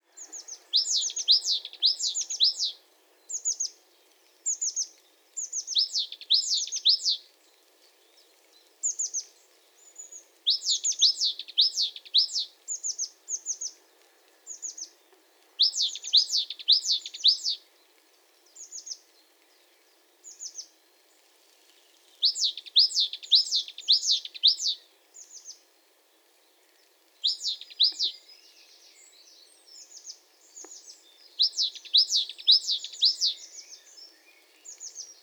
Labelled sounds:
Great Tit (Parus major)
- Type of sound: song
- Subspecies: major
- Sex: male
- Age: adult
- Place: Great Britain (near Leziate), Norfolk, England, United Kingdom
- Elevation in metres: 30
- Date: 2024-04-11 08:30